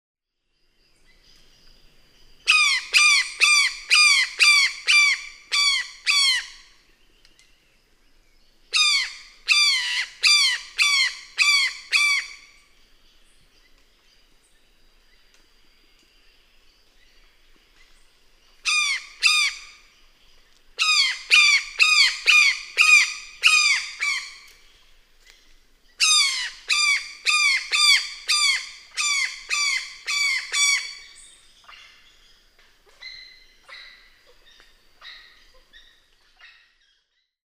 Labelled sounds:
Brown Jay (Psilorhinus morio)
- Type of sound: call
- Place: PN Tikal, Petén, Guatemala
- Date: 2024-02-19 17:00